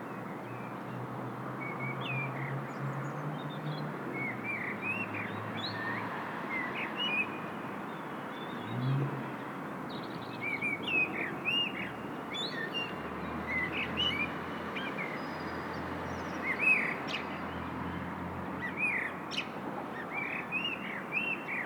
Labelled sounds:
Common Blackbird (Turdus merula)